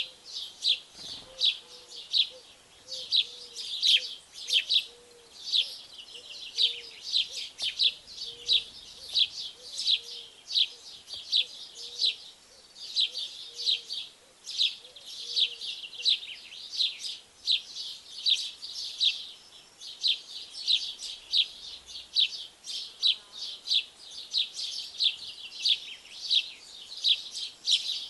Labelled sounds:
House Sparrow (Passer domesticus)